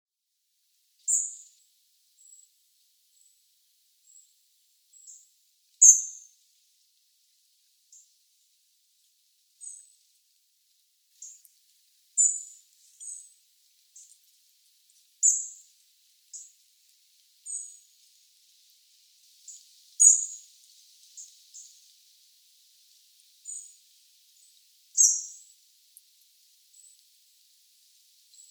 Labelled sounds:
European Robin (Erithacus rubecula)
- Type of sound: call
- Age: juvenile
- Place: Ezelwei Z, Clingendael, Wassenaar, ZH, Netherlands
- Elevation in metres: 0
- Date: 2014-08-28 20:00
- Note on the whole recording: Two juveniles (1cy) with 'tseep' calls and a ticking adult. Throughout the recording is a soft distant calling around 7.5 kHz. I am not sure but I suspect this is also (juvenile?) Robin. [52.0981,4.3323]